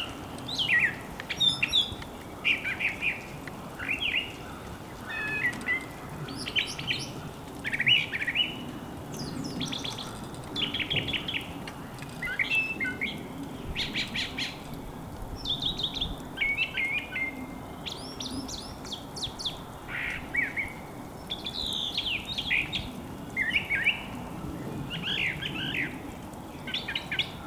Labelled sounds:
Brown Thrasher (Toxostoma rufum)
- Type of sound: song